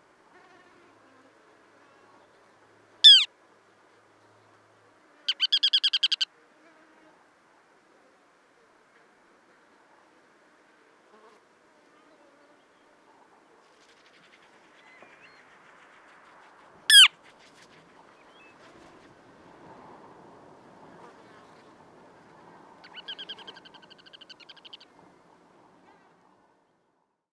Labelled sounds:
Ruddy Turnstone (Arenaria interpres)
- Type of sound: alarm call